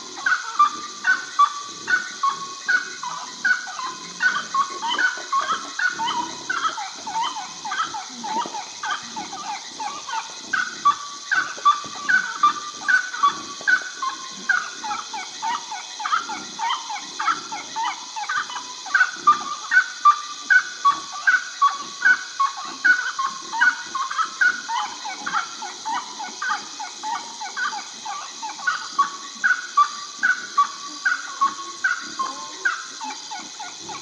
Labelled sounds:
Grey-cowled Wood Rail (Aramides cajaneus)